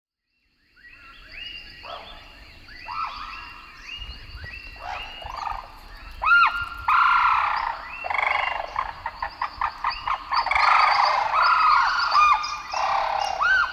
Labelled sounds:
Sarus Crane (Antigone antigone)
- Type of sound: call, song
- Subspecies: gillae
- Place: Chong Swamp, Oyala-Thumutang NP, Queensland, Australia
- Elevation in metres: 70
- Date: 2018-08-31 08:00